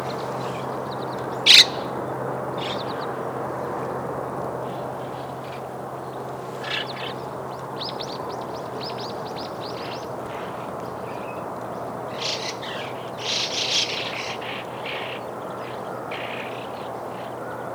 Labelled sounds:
White-cheeked Starling (Spodiopsar cineraceus)
- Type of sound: call
- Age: adult
- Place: Kasai Rinkai Park, Japan
- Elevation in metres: 10
- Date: 2023-12-27 09:30